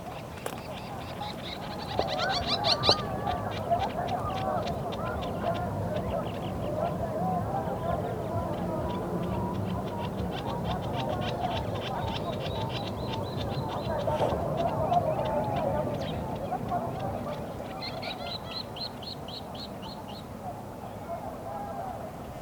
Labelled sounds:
Scissor-tailed Kite (Chelictinia riocourii)